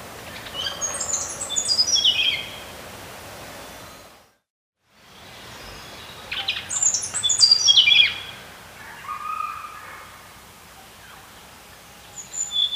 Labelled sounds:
Pale-chinned Blue Flycatcher (Cyornis poliogenys)